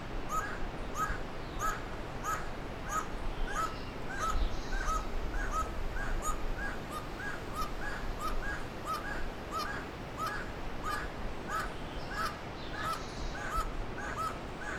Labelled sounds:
Crimson-rumped Toucanet (Aulacorhynchus haematopygus)
- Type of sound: duet